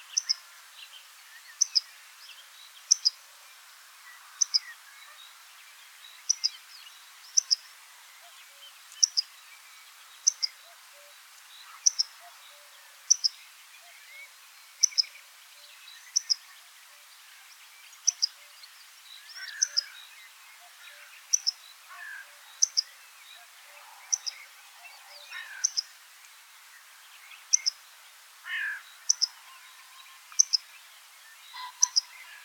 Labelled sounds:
Corn Bunting (Emberiza calandra)
- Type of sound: call